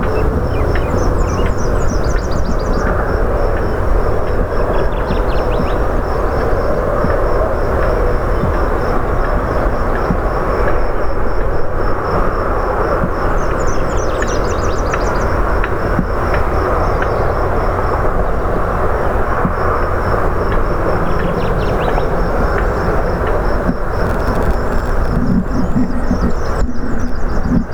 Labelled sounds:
Kirtland's Warbler (Setophaga kirtlandii)